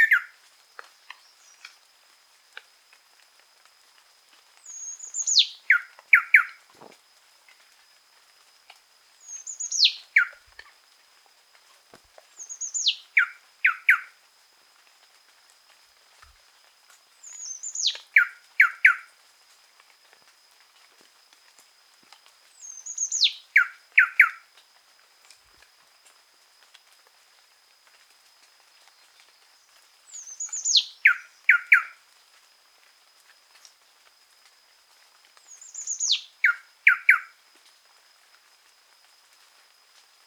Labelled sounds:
Long-billed Wren (Cantorchilus longirostris)